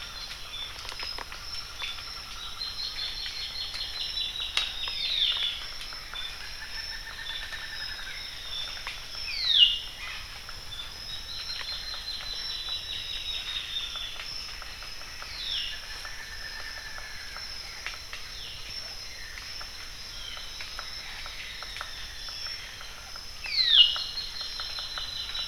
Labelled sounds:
Band-tailed Manakin (Pipra fasciicauda)